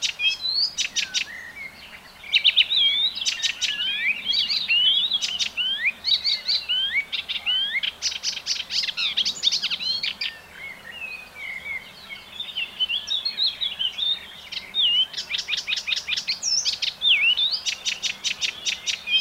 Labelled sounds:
Icterine Warbler (Hippolais icterina)
- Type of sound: song